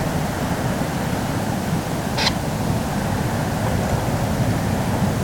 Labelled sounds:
Common Snipe (Gallinago gallinago)
- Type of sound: nocturnal flight call
- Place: Ireland (near Ballyvoge), Cork, County Cork, Ireland
- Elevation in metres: 50
- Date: 2021-08-08 03:00